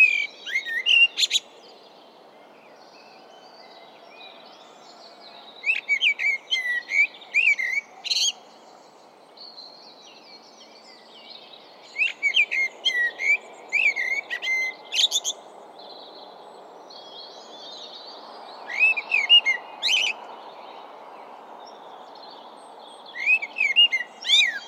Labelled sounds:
Common Blackbird (Turdus merula)
- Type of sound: song